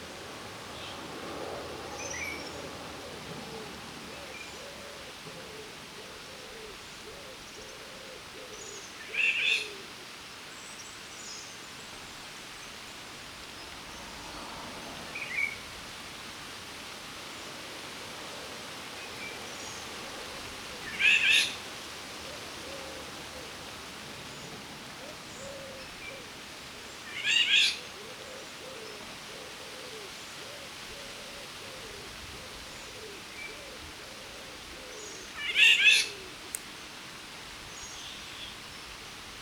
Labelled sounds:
Eurasian Golden Oriole (Oriolus oriolus)